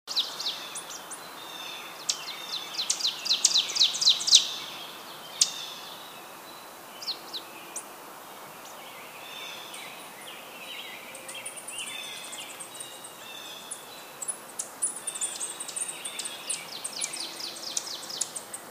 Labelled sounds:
Ovenbird (Seiurus aurocapilla)
- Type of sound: call
- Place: Lowden-Miller State Forest, Ogle County, Illinois, United States
- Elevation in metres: 240
- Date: 2016-05-07 09:27
- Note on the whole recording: 3 individuals, with others in the background